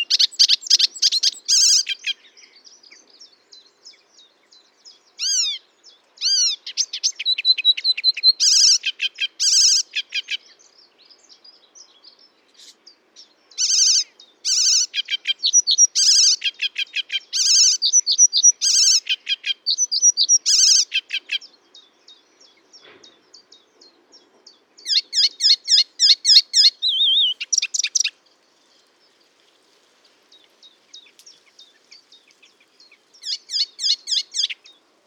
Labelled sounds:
Icterine Warbler (Hippolais icterina)
- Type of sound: song